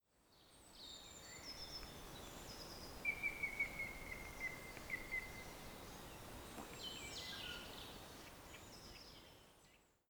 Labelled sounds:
Grey-headed Woodpecker (Picus canus)
- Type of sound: song
- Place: Naturpark Stromberg-Heuchelberg, Baden-Württemberg, Germany
- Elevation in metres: 320
- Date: 2017-04-09 17:36